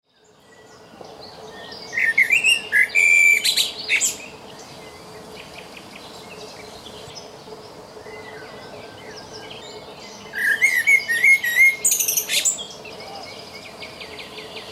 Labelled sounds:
Common Blackbird (Turdus merula)
- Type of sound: song
- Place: Igman, Sarajevo, Bosnia Herzegovina
- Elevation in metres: 1500
- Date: 2018-06-02 11:00
- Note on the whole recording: Kos